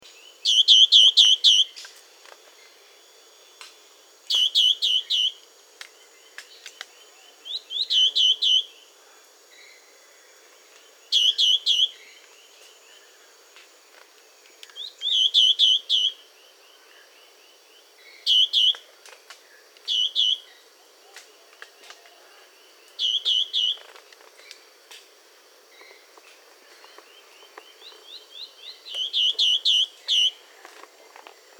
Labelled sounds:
Rose-breasted Chat (Granatellus pelzelni)
- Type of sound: song?
- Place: Cristalino Jungle Lodge, MT, Brazil
- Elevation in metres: 250
- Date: 2009-08-19 09:00
- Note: song or a series of calls?